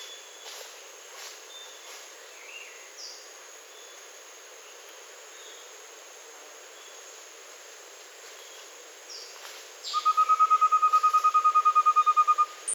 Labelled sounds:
Amazonian Pygmy Owl (Glaucidium hardyi)
- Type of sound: song